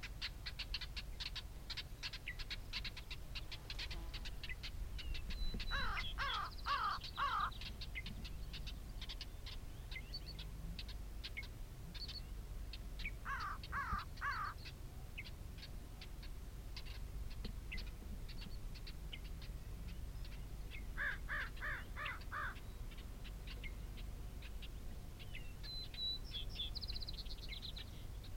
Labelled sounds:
Brewer's Blackbird (Euphagus cyanocephalus)
- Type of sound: call